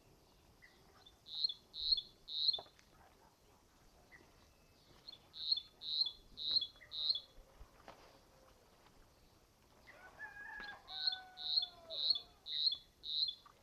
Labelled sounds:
Russet Bush Warbler (Locustella mandelli)
- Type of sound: call